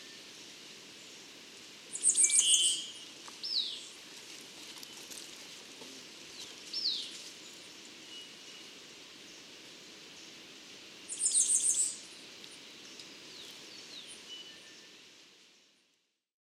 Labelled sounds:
Peg-billed Finch (Acanthidops bairdi)
- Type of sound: song